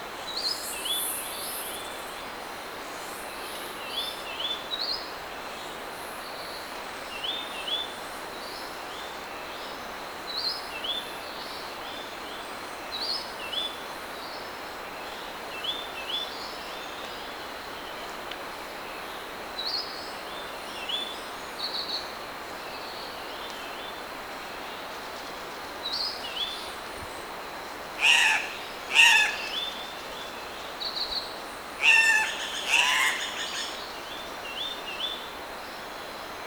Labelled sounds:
Andean Cock-of-the-rock (Rupicola peruvianus)